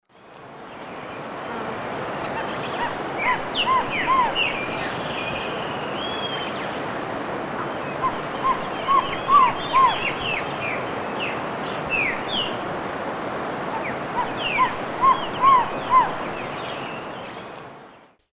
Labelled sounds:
Ecuadorian Trogon (Trogon mesurus)
- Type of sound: subsong
- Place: Loja: 'Reserva Jorupe' ca. 4 km E Macará, Ecuador
- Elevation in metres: 550